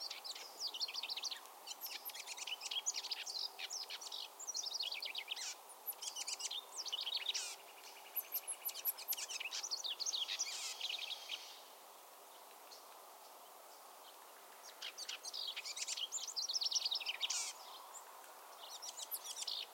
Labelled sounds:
House Wren (Troglodytes aedon)
- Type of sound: song